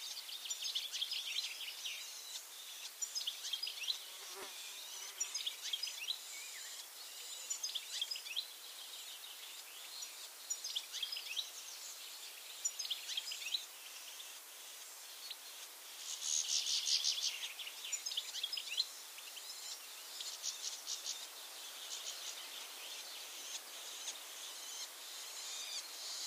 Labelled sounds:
European Goldfinch (Carduelis carduelis)